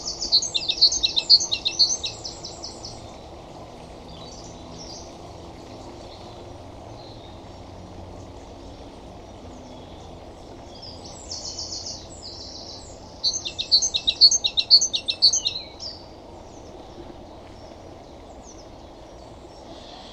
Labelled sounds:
Great Tit (Parus major)
- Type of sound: song